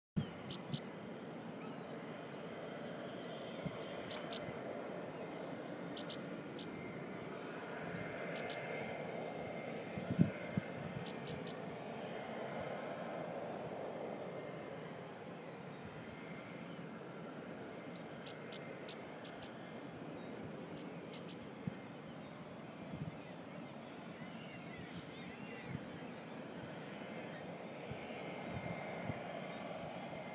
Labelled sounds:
European Rock Pipit (Anthus petrosus)
- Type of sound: song
- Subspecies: petrosus
- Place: Pier (near Virkie), Shetland Islands, Scotland, United Kingdom
- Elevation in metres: 0
- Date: 2019-03-13 09:09
- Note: 'Simple' song or introduction to song given by bird perched on roof